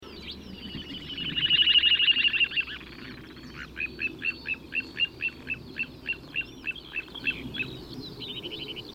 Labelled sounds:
Little Ringed Plover (Charadrius dubius)
- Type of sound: call
- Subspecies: curonicus
- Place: Daszewice, Wielkopolskie Voivodeship, Poland
- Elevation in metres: 80
- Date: 2013-06-09 18:00
- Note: Three individuals disputing at the begining